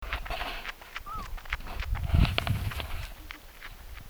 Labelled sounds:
Eurasian Bittern (Botaurus stellaris)
- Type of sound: nocturnal flight call
- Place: Åkerby, Borgholm Municipality, Kalmar län, Sweden
- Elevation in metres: 10
- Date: 2021-05-01 21:22